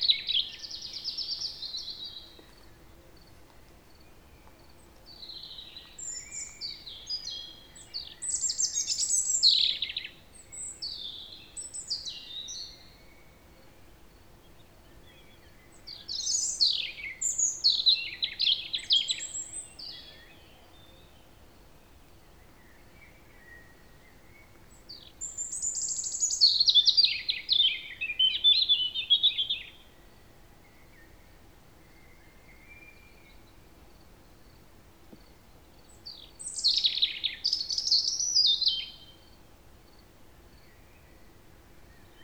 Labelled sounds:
European Robin (Erithacus rubecula)
- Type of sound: song